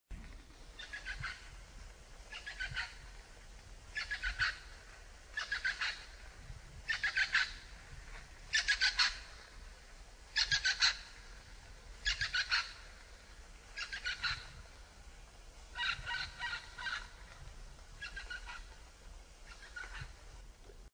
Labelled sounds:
Scaly-headed Parrot (Pionus maximiliani)
- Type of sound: call
- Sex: female, male
- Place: Reserva Volta Velha, Itapoá, Santa Catarina, Brazil
- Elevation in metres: 10
- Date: 2000-07-17 09:30
- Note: Calls from a single flying parrot of unknown sex. Flying over restinga forest